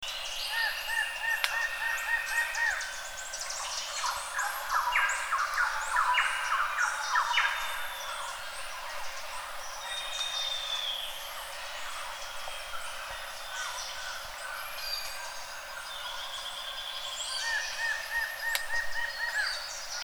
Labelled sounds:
Plain-winged Antshrike (Thamnophilus schistaceus)
- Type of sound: song
- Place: Purus River, Boca do Acre, State of Amazonas, Brazil
- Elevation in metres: 150
- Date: 2017-07-20 07:00